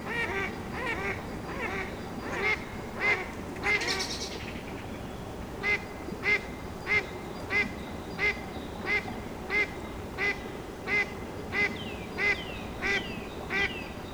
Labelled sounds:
Mallard (Anas platyrhynchos)
- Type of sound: call